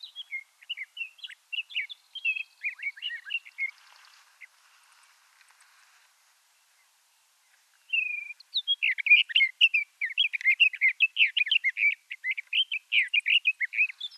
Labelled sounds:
Sage Thrasher (Oreoscoptes montanus)
- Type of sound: song